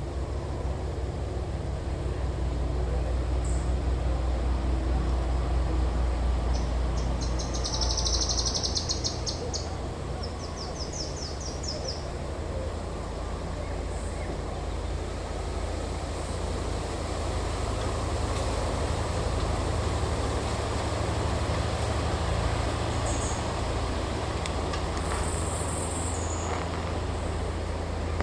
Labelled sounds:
Rodrigues Fody (Foudia flavicans)
- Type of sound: call